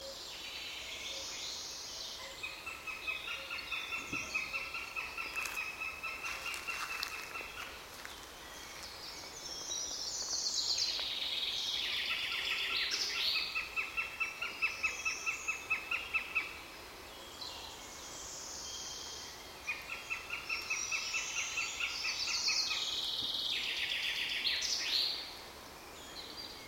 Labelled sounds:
Northern Goshawk (Accipiter gentilis)
- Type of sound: call
- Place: Poitiers, Vienne, Nouvelle-Aquitaine, France
- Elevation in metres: 110
- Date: 2014-05-17 07:30
- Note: For the safety of the birds, the location is imprecise. Mixed forest